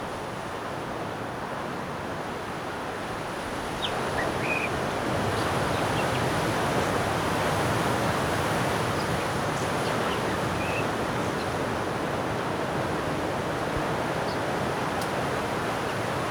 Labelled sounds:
Seychelles Warbler (Acrocephalus sechellensis)
- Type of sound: song
- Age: adult
- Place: Cousin Island Special Reserve, Seychelles
- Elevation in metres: 20
- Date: 2022-02-23 08:00